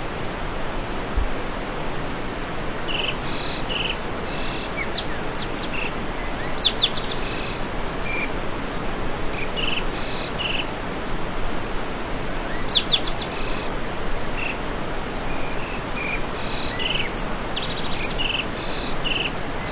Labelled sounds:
Bronze-green Euphonia (Euphonia mesochrysa)
- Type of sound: song